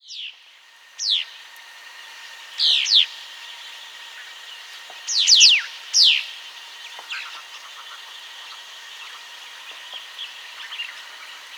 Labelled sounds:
White-browed Laughingthrush (Pterorhinus sannio)
- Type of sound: call
- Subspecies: comis
- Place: Phu Chi Dao, Wiang Kaen District, Chiang Rai, Thailand
- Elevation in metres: 1650
- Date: 2023-09-10 15:09